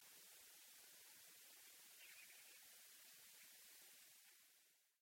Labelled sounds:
Common Redshank (Tringa totanus)
- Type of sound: call
- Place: La Faute-sur-Mer, Vendée, Pays de la Loire, France
- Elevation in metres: 0
- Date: 2021-01-02 11:00